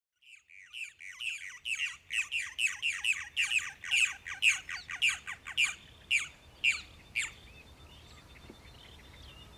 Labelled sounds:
Brown Cacholote (Pseudoseisura lophotes)
- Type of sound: song
- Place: Departamento de Río Negro, Uruguay
- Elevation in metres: 10
- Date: 2014-04-29 08:00